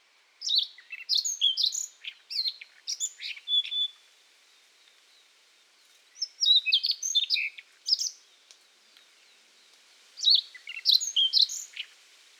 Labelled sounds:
Siberian Rubythroat (Calliope calliope)
- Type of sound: song